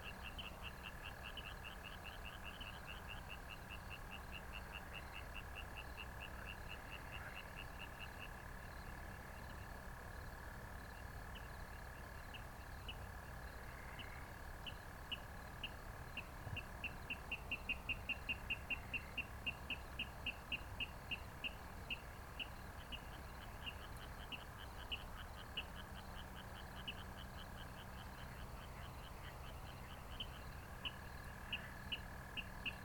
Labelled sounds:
Water Rail (Rallus aquaticus)
- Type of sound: song